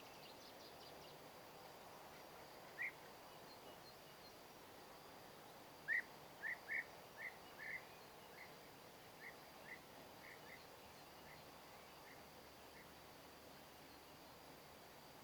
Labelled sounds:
European Bee-eater (Merops apiaster)
- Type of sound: flight call
- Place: Marjal dels Moros (Sagunt), Valencia, Comunidad Valenciana, Spain
- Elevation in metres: 0
- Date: 2020-06-18 06:38
- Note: Entorno de carrizal y lámina de agua somera salpicado de Tamarix